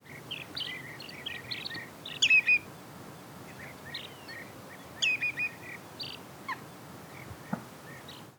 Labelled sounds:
Curlew Sandpiper (Calidris ferruginea)
- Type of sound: call
- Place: Sapal da Aldeia Nova, Vila Real de Santo António, Faro, Portugal
- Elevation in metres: 0
- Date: 2022-08-13 08:54